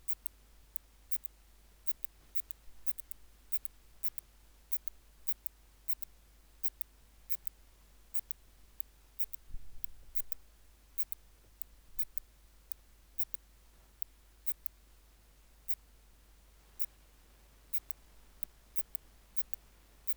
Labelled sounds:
Sickle-bearing Bush-cricket (Phaneroptera falcata)